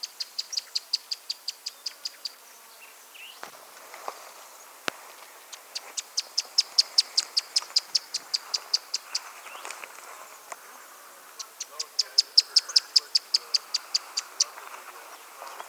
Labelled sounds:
Bolivian Earthcreeper (Tarphonomus harterti)
- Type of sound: song?